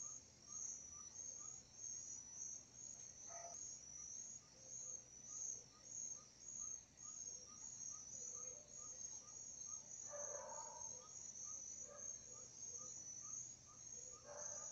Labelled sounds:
Spectacled Owl (Pulsatrix perspicillata)
- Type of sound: call